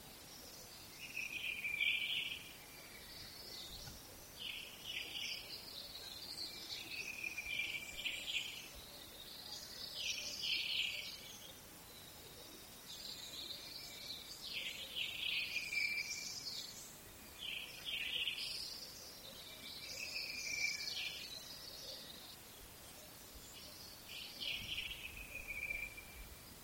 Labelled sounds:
Rusty-breasted Wren-Babbler (Gypsophila rufipectus)
- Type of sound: call, song
- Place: Mount Kerinci, West Sumatra, Sumatra, Indonesia
- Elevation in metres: 2100
- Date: 2015-02-24 13:30